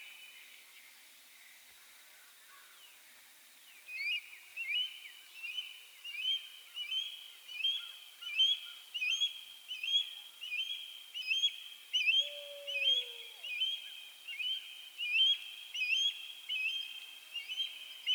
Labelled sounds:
Western Osprey (Pandion haliaetus)
- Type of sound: display flight